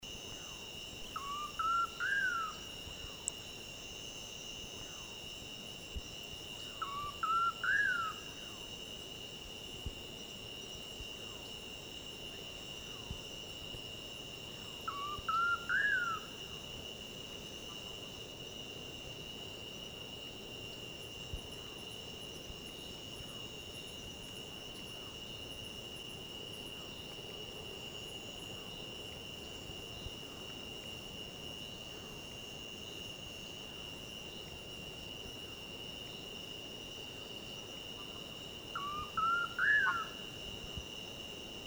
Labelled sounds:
Choco Poorwill (Nyctiphrynus rosenbergi)
- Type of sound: song
- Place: 20km NNE Pedro Vicente Maldonado, Imbabura, Ecuador
- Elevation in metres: 500
- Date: 1997-07-14 18:50
- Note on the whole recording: Natural song, <1m up in dense vegetation in cut-over forest with dense understory